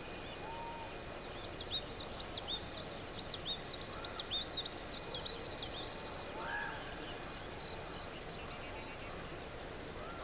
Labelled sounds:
Common Chiffchaff (Phylloscopus collybita)